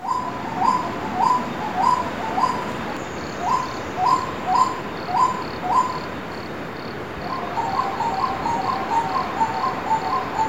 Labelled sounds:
Black-eared Wood Quail (Odontophorus melanotis)
- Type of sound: song
- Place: Bijagua, Provincia de Alajuela, Costa Rica
- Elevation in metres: 900
- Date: 2017-03-19 07:00